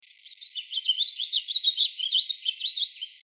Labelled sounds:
Brown-capped Vireo (Vireo leucophrys)
- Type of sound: song
- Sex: male
- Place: Santiago, Santiago, Nuevo Leon, Mexico
- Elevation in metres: 1600
- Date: 2022-05-14 10:42